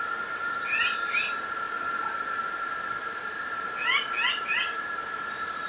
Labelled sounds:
Pale-bellied Tyrant-Manakin (Neopelma pallescens)
- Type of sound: call
- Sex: female
- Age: adult
- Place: Reserva Biológica de Pedra Talhada, Quebrangulo, Alagoas, Brazil
- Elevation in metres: 600
- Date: 2022-01-10 9:16